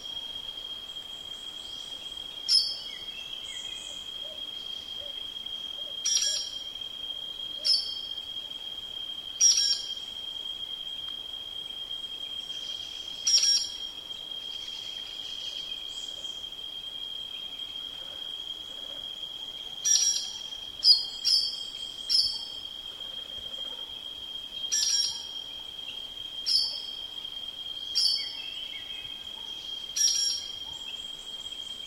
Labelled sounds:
Coleto (Sarcops calvus)